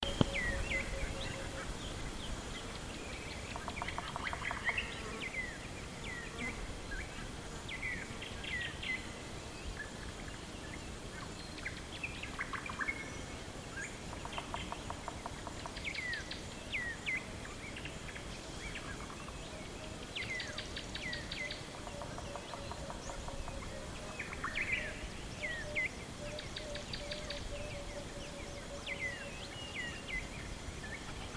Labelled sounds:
African Emerald Cuckoo (Chrysococcyx cupreus)
- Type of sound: song
- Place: Brindavan River Camp, Zambezi River, Zambia
- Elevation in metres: 360
- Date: 2012-12-30 07:00